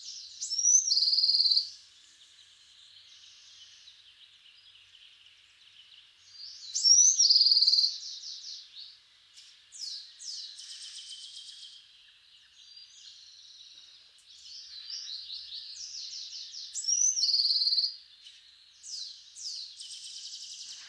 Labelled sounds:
Bewick's Wren (Thryomanes bewickii)
- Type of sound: song
- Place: MEX, Oax, oaxaca Jardin Botanico, Mexico
- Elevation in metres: 1600
- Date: 2023-06-25 05:46